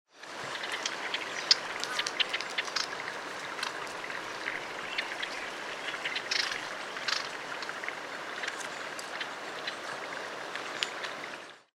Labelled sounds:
Dark-fronted Babbler (Dumetia atriceps)
- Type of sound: call
- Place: Horton Plains, Sri Lanka
- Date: 2016-03-24 9:30